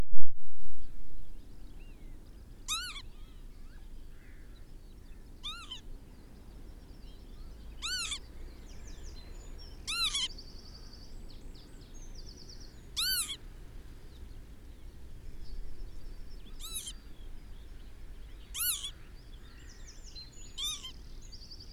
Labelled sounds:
Northern Lapwing (Vanellus vanellus)
- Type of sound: call
- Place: Ryedale District (near Helperthorpe), North Yorkshire, England, United Kingdom
- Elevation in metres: 80
- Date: 2013-05-20 05:39